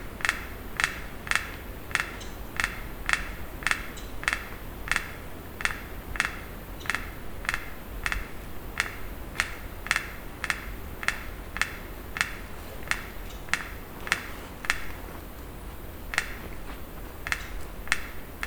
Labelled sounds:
Horned Guan (Oreophasis derbianus)
- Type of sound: alarm call